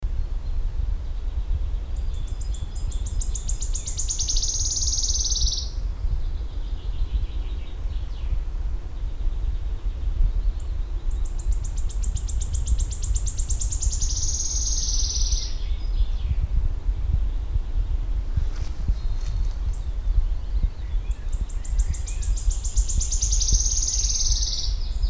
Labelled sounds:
Wood Warbler (Phylloscopus sibilatrix)
- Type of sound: song
- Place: Bergen, Bergen, Hordaland, Norway
- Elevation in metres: 140
- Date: 2014-05-29 11:00